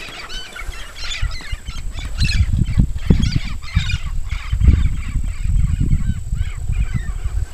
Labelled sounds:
Red-spectacled Amazon (Amazona pretrei)
- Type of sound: flight call
- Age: adult
- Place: São Francisco de Paula, Rio Grande do Sul, Brazil
- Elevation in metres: 900
- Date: 2022-08-26 17:03